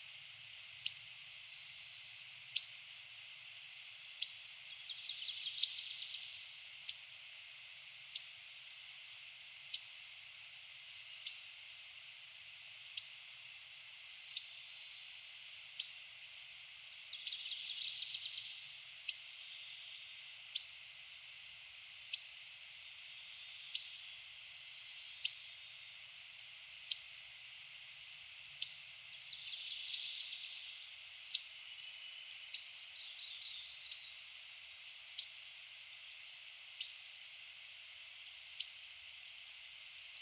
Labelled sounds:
Northern Waterthrush (Parkesia noveboracensis)